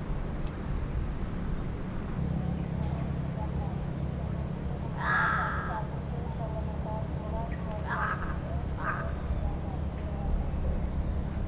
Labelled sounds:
Large-billed Crow (Corvus macrorhynchos)
- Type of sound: flight call